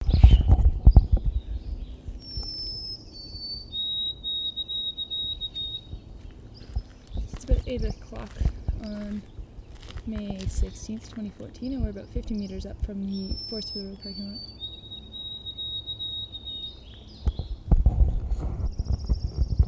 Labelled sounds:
White-throated Sparrow (Zonotrichia albicollis)